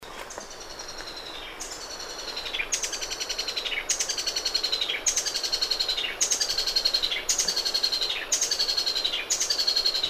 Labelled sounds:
Spotted Jewel-babbler (Ptilorrhoa leucosticta)
- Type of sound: call
- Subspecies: leucosticta
- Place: Garden House, Arfak Mountains, Papua, Indonesia
- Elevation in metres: 1700
- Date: 2009-07-14 08:00